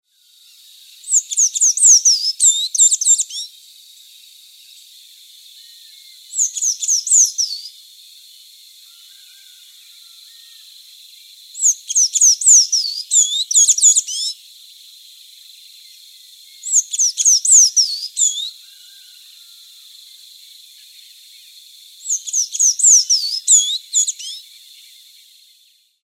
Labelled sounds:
Sayaca Tanager (Thraupis sayaca)
- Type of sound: song
- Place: Estancia Quinto Potrero, Arroyo Guazu, Caagazu, Paraguay
- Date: 2001-09-09